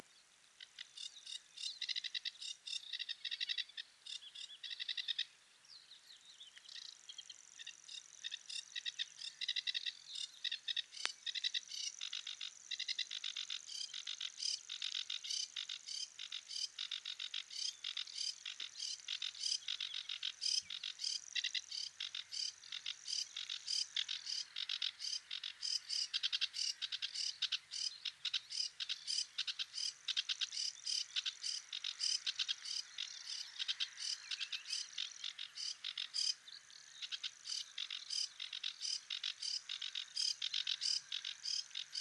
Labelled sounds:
Sedge Warbler (Acrocephalus schoenobaenus)
- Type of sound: song
- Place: Lawki Swamp, Biebrza NP, Gm. Trzcianne, moniecki, podlaskie, Poland
- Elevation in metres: 100
- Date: 2020-05-19 19:30